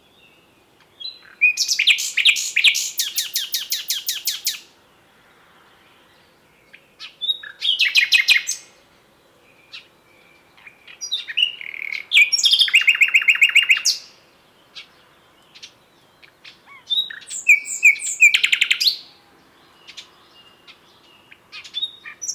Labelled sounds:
Common Nightingale (Luscinia megarhynchos)
- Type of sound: song